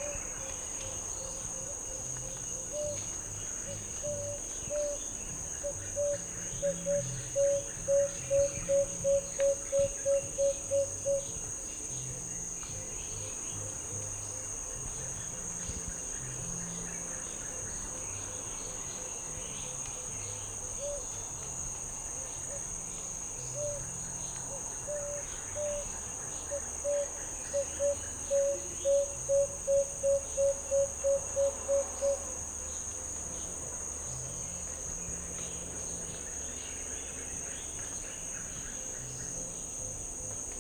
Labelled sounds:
Blue-spotted Wood Dove (Turtur afer)
- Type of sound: song
- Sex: male
- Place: Odumase Abrafo, Twifo, Central, Ghana
- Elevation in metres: 130
- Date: 2021-02-06 07:30
- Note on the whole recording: High Pass Filter (12dB/200Hz)